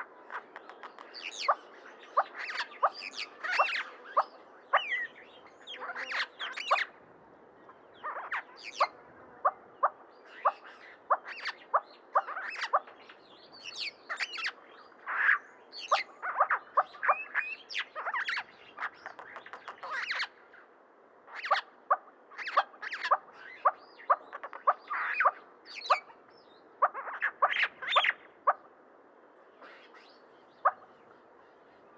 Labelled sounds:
Northern Red-billed Hornbill (Tockus erythrorhynchus)
- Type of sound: call